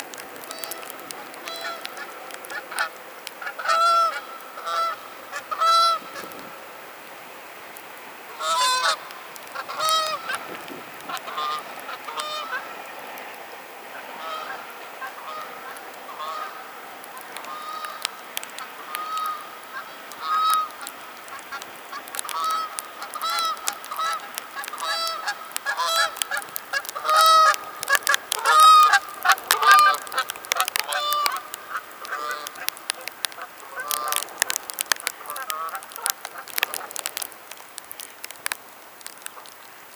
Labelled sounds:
Canada Goose (Branta canadensis)
- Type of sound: flight call, nocturnal flight call
- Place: Gif-sur-Yvette, Essonne, Île-de-France, France
- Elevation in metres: 70
- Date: 2020-03-01 19:30